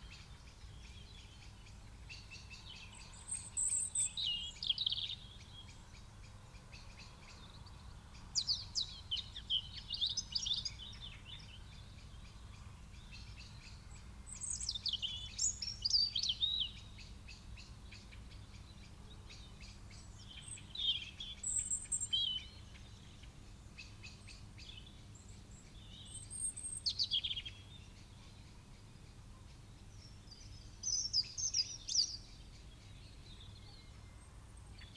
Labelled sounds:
European Robin (Erithacus rubecula)